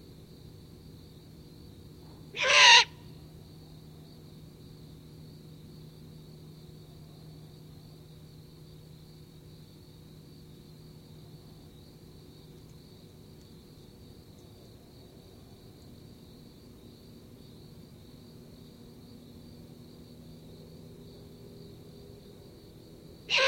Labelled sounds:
Great Horned Owl (Bubo virginianus)
- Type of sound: begging call